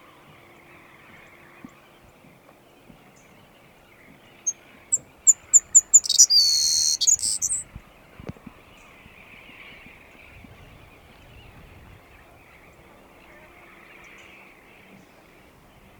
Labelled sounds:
Savannah Sparrow (Passerculus sandwichensis)
- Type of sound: song